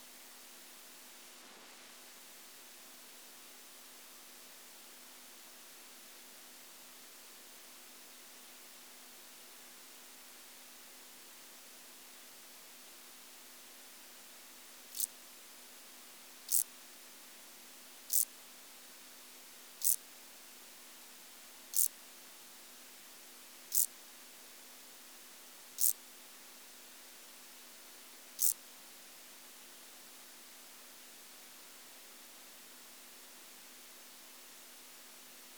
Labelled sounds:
Field Grasshopper (Chorthippus brunneus)
- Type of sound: calling song